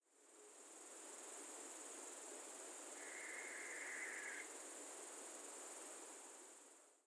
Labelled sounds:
Western Barn Owl (Tyto alba)
- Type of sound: call
- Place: Gmina Marcinowice (near Sady), Powiat świdnicki, Dolnośląskie, Poland
- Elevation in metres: 220
- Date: 2020-08-13 22:41